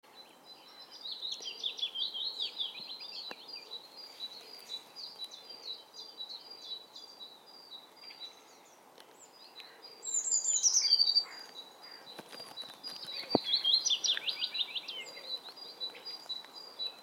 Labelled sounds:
Willow Warbler (Phylloscopus trochilus)
- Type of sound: song
- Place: Bobingen / Schwettinger -in Bayern, Germany
- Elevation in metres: 516
- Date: 2019-04-14 09:00